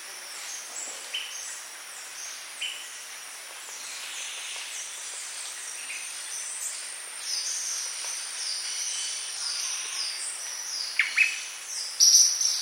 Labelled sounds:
Brownish Elaenia (Elaenia pelzelni)
- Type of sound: call